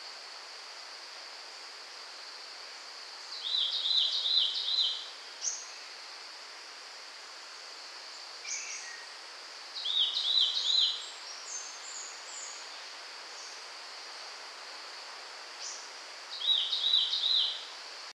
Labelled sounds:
Elegant Tit (Pardaliparus elegans)
- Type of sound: song